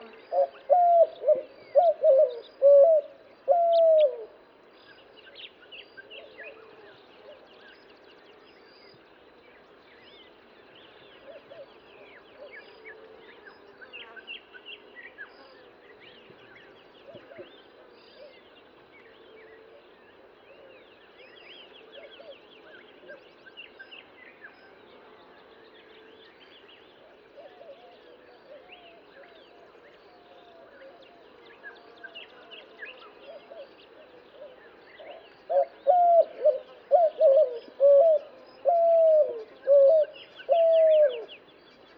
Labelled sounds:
White-winged Dove (Zenaida asiatica)
- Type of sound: song
- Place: Tlalixtac de Cabrera, Tlalixtac de Cabrera, Oaxaca, Mexico
- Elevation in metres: 1600
- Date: 2022-07-03 09:24